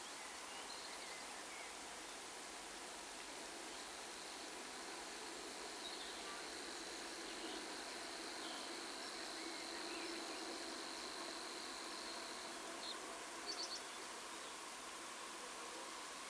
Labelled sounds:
Savi's Warbler (Locustella luscinioides)